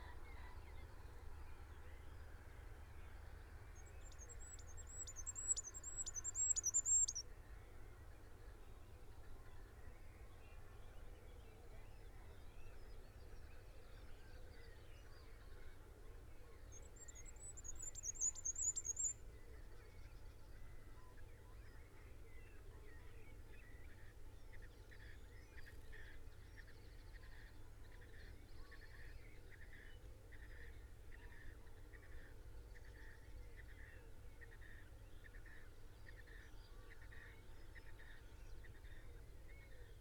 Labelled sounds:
Goldcrest (Regulus regulus)
- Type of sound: song